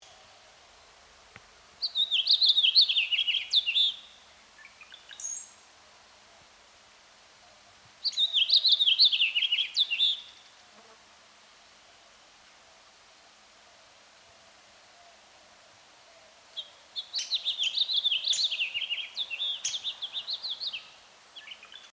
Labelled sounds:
House Finch (Haemorhous mexicanus)
- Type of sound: call, song
- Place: Cibola Valley Conservation Area, La Paz County, Arizona, United States
- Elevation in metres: 80
- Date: 2020-05-21 07:00